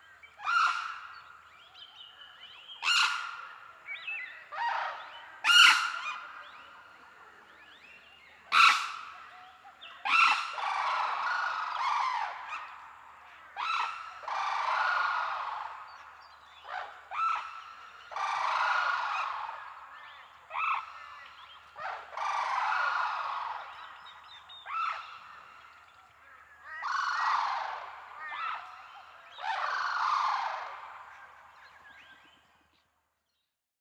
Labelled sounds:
Sarus Crane (Antigone antigone)
- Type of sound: call